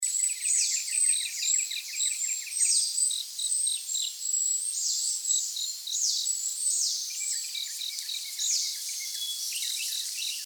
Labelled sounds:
Bagobo Babbler (Leonardina woodi)
- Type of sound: song
- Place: New Bataan, Compostela Valley, Davao Region, Philippines
- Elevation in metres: 1300
- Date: 2020-02-12 07:19